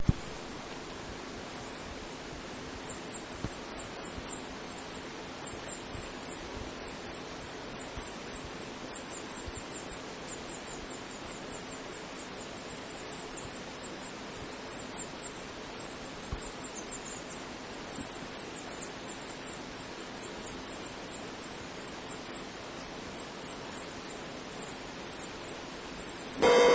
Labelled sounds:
Pardusco (Nephelornis oneilli)
- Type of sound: call
- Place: Bosque Unchog, Huanuco, Peru
- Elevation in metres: 3550
- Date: 2006-06-06 09:00